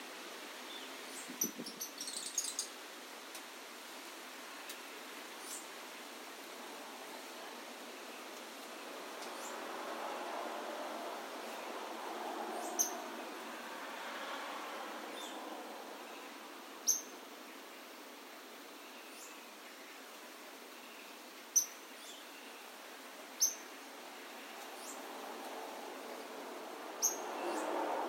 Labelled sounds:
Yellow-olive Flatbill (Tolmomyias sulphurescens)
- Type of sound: call
- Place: Centro El Tucan, Colon, Panama
- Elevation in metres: 60
- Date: 2021-03-31 13:00
- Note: Calling from a tree about 3 meters off the ground and 2 meters from me